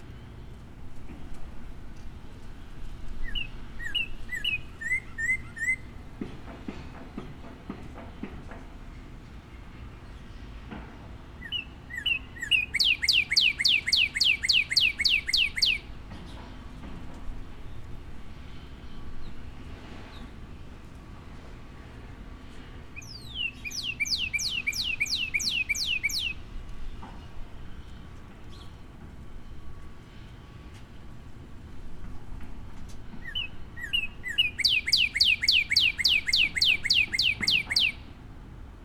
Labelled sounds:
Northern Cardinal (Cardinalis cardinalis)
- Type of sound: song